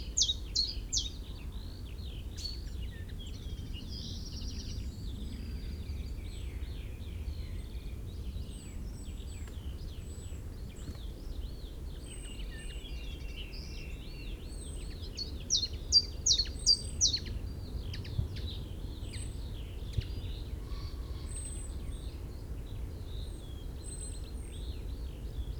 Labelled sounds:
Common Chiffchaff (Phylloscopus collybita)
- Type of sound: song